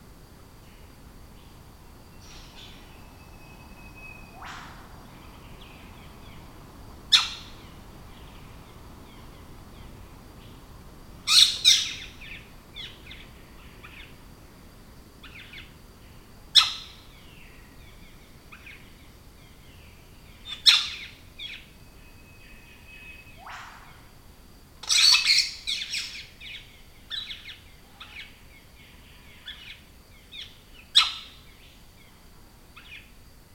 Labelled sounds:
Tooth-billed Bowerbird (Scenopoeetes dentirostris)
- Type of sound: song